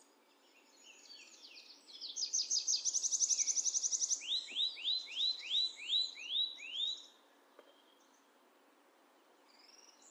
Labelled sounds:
Tree Pipit (Anthus trivialis)
- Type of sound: song
- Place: Dahme-Spreewald (near Heidesee), Brandenburg, Germany
- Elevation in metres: 40
- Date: 2022-06-15 05:35